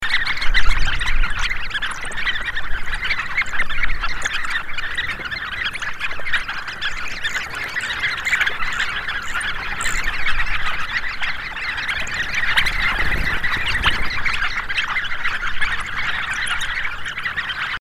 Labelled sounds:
Sanderling (Calidris alba)
- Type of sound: call
- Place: Chaplin Lake, SK, Canada
- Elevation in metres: 670
- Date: 2013-05-26 18:21